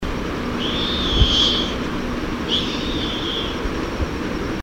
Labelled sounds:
Grey-backed Hawk (Pseudastur occidentalis)
- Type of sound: call
- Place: El Oro: Reserva Buenaventura 9 km WNW Piñas, Ecuador
- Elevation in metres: 900
- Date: 1991-12-08